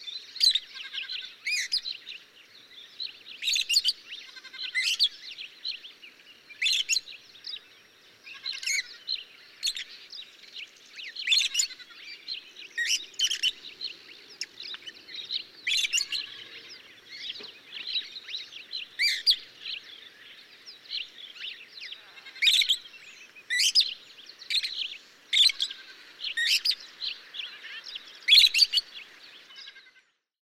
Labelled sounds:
Rosy-faced Lovebird (Agapornis roseicollis)
- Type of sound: call